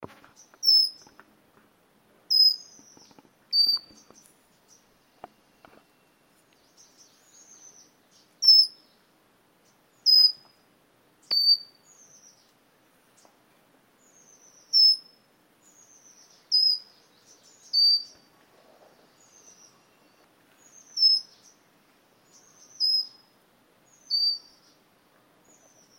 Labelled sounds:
Pygmy Cupwing (Pnoepyga pusilla)
- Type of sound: song
- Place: Doi Inthanon, Summit, Thailand
- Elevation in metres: 2565
- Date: 2016-03-23 08:30